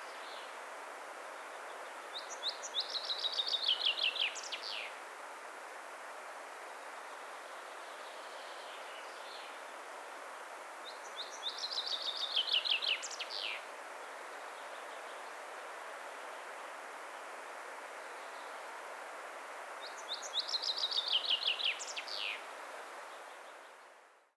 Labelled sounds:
Common Chaffinch (Fringilla coelebs)
- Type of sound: song